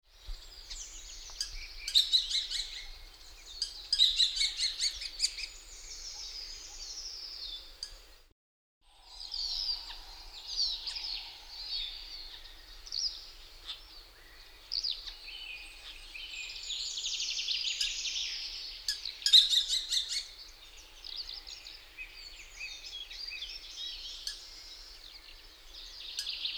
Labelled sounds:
Common Starling (Sturnus vulgaris)
- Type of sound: imitation, song
- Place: Gmina Dzierzgowo (near Zawady), mławski, mazowieckie, Poland
- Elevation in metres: 190
- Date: 2017-04-02 07:30